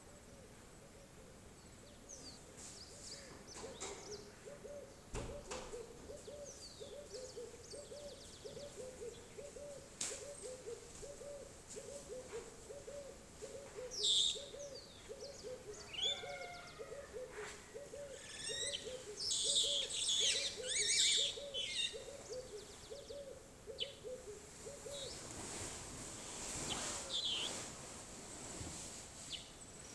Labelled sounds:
Senegal Parrot (Poicephalus senegalus)
- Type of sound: call